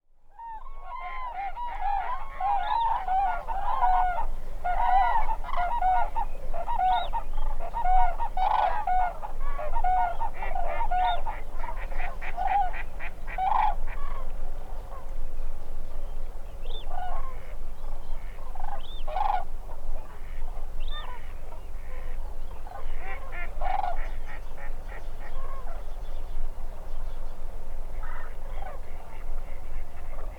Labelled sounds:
Common Crane (Grus grus)
- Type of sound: call
- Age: adult, juvenile
- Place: Comarca de Ávila (near El Oso), Ávila, Castilla y León, Spain
- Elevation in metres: 900
- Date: 2022-02-03 18:30
- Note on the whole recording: Flock of hundreds of cranes in the roost, next to El Hoyo lagoon. Habitat: El Hoyo lagoon